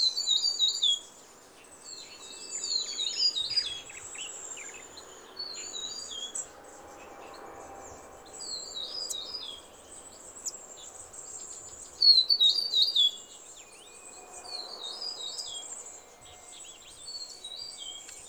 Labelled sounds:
Huet's Fulvetta (Alcippe hueti)